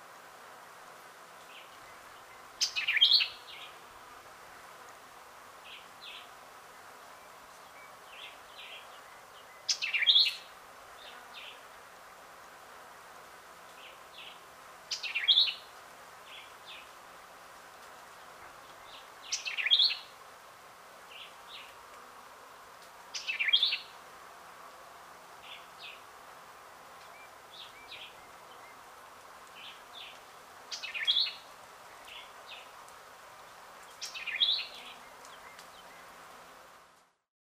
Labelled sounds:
White-eyed Vireo (Vireo griseus)